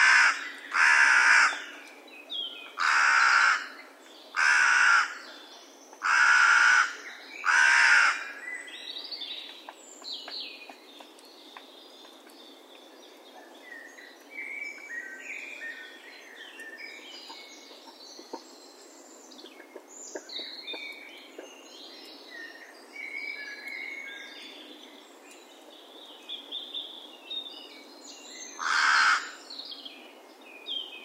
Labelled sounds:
Carrion Crow (Corvus corone)
- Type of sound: call